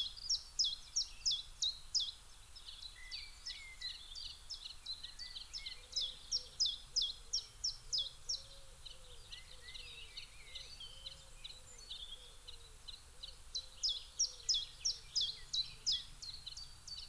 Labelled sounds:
Common Chiffchaff (Phylloscopus collybita)
- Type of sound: song